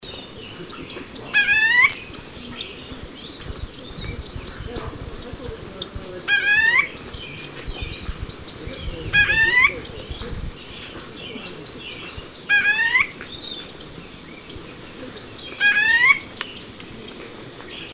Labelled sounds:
Ruddy Foliage-gleaner (Clibanornis rubiginosus)
- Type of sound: song
- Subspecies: brunnescens
- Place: Napo: Río Hollín 17 road km NE Archidona, Ecuador
- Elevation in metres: 600
- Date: 1990-11-08